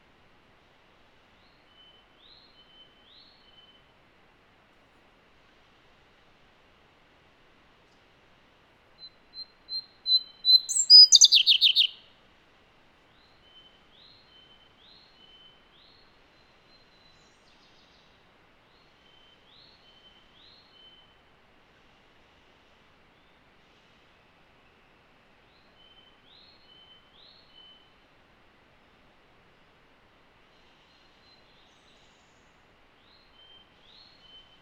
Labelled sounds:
Indian Blue Robin (Larvivora brunnea)
- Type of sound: song